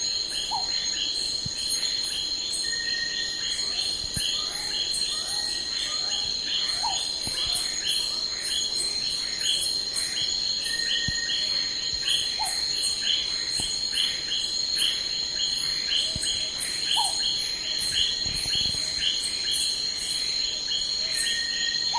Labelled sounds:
Luzon Hawk-Owl (Ninox philippensis)
- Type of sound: song